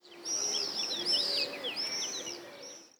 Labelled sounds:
Pallid Swift (Apus pallidus)
- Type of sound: flight call
- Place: Cordes-sur-Ciel, Tarn, Occitanie, France
- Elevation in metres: 280
- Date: 2018-05-08 07:50
- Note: Close to the nest (1 breeding pair in 2018)